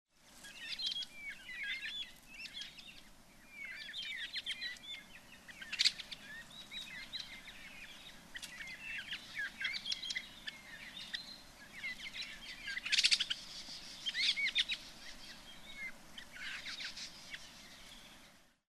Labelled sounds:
Chestnut-crowned Babbler (Pomatostomus ruficeps)
- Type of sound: call
- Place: Gluepot Reserve, South Australia, Australia
- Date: 2023-10-21 08:00